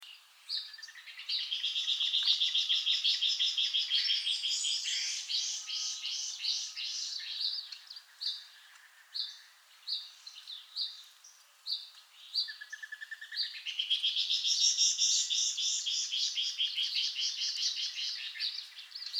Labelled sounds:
Canyon Wren (Catherpes mexicanus)
- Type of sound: song
- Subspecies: conspersus
- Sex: female
- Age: adult
- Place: Guadalupe Canyon, Peloncillo Mountains, Cochise County, Arizona, United States
- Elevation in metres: 1200
- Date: 2020-08-06 07:36
- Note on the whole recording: female song from inside a dense hackberry thicket not far from a rocky slope where a male had sung a few minutes ago; not seen